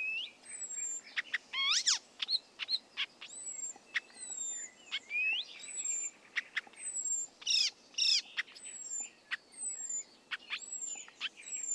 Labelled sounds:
Icterine Warbler (Hippolais icterina)
- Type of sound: song